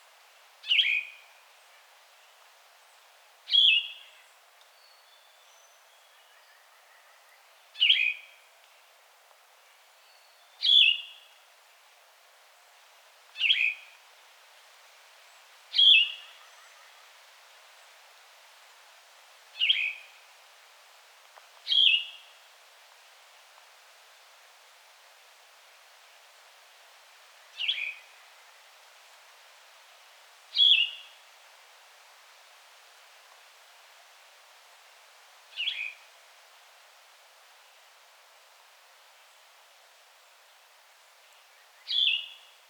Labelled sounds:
Yellow-throated Vireo (Vireo flavifrons)
- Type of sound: song